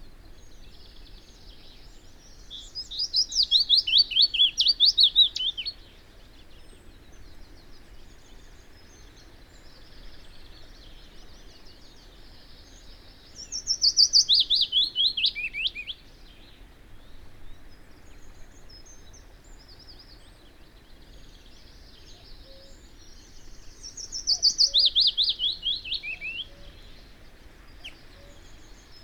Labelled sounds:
Willow Warbler (Phylloscopus trochilus)
- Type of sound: song